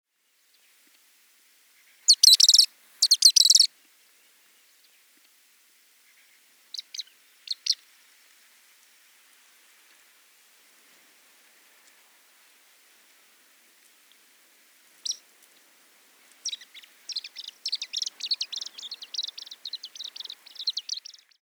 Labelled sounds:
Pied Kingfisher (Ceryle rudis)
- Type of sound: call
- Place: Chikuni, Bangweulu, Zambia
- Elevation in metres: 1200
- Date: 2020-07-22